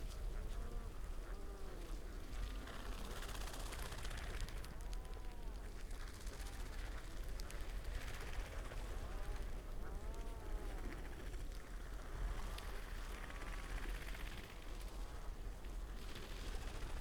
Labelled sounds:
Atlantic Puffin (Fratercula arctica)
- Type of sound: call
- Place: Marloes and St. Brides, Pembrokeshire, Wales, United Kingdom
- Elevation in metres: 20
- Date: 2016-05-16 21:27
- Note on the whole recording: Puffin calls and wing beats ... not filtered ... parabolic ... birds circling the colony